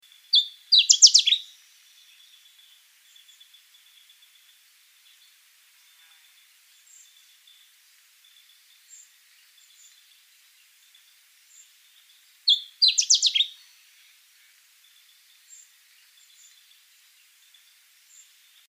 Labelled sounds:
Pale-footed Bush Warbler (Urosphena pallidipes)
- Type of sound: song
- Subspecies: laurentei
- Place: Tam Dao National Park, Vietnam
- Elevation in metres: 1100
- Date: 2010-03-23